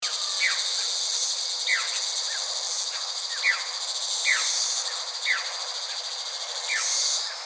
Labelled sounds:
Masked Laughingthrush (Pterorhinus perspicillatus)
- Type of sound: call
- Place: Shangrao Shi, Jiangxi Sheng, China
- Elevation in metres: 100
- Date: 2019-05-17 16:45